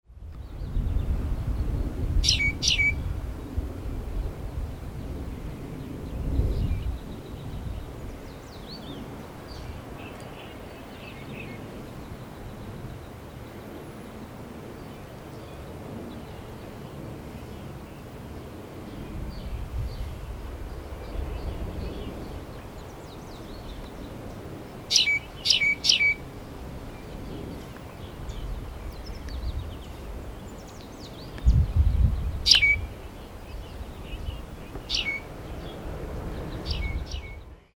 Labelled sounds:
Small Ground Finch (Geospiza fuliginosa)
- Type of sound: song
- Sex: male
- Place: Galápagos: San Cristobal: Cerro Tijereta, Ecuador
- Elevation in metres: 60
- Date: 2022-03-09 12:40